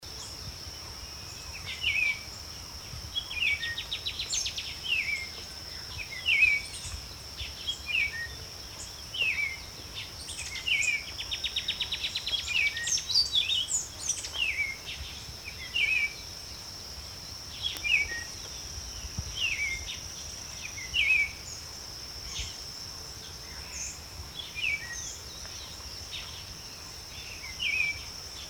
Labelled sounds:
Buff-throated Saltator (Saltator maximus)
- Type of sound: song
- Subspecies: maximus
- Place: Pichincha: Río Guaycuyacu, Ecuador
- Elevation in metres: 510
- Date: 2015-02-16 07:28